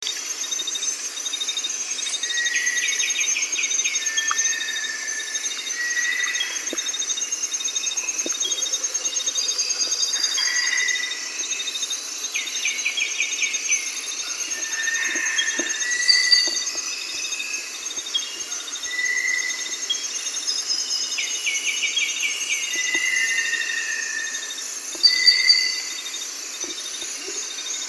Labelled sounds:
Little Tinamou (Crypturellus soui)
- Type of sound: song
- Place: Purus River, Boca do Acre, State of Amazonas, Brazil
- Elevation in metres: 150
- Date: 2017-06-25 08:30
- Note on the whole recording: FCF02144 - Fonoteca Casa da Floresta